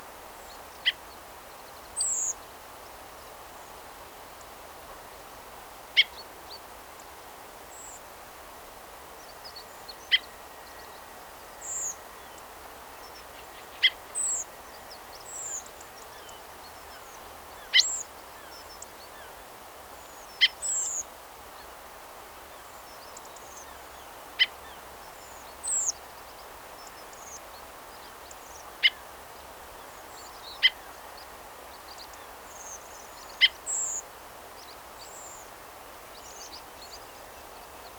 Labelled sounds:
Redwing (Turdus iliacus)
- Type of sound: alarm call, call, low call
- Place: Armorique Natural Regional Park (near Ouessant), Finistère, Bretagne, France
- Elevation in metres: 30
- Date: 2021-11-11 08:00